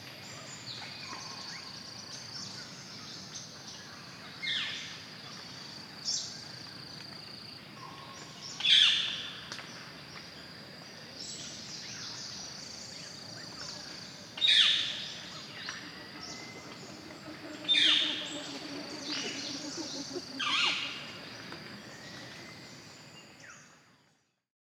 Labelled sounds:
Rose-ringed Parakeet (Psittacula krameri)
- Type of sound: call